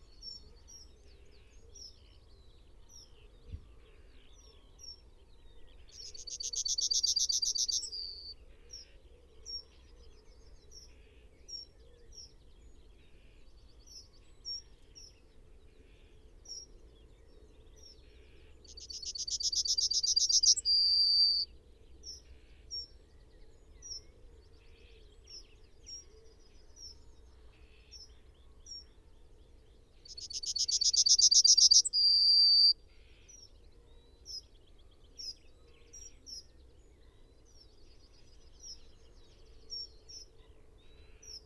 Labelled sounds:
Yellowhammer (Emberiza citrinella)
- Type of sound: song